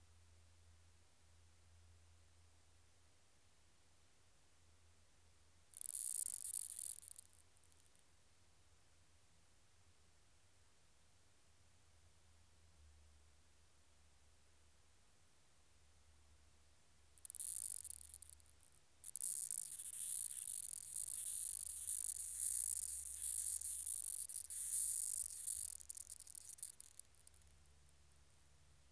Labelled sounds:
Stripe-winged Grasshopper (Stenobothrus lineatus)